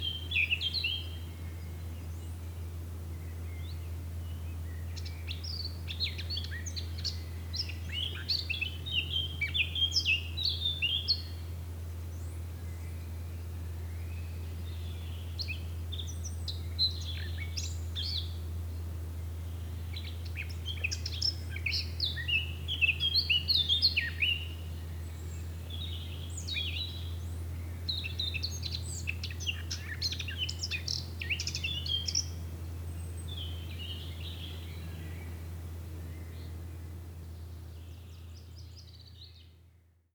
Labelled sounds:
Eurasian Blackcap (Sylvia atricapilla)
- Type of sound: song